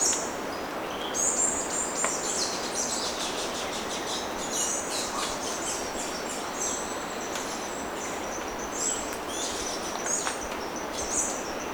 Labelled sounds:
Ochre-breasted Tanager (Chlorothraupis stolzmanni)